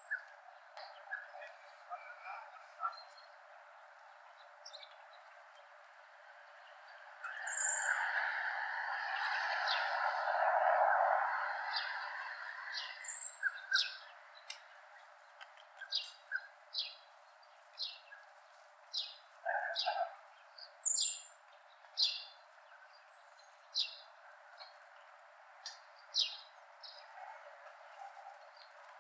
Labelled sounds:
Common Blackbird (Turdus merula)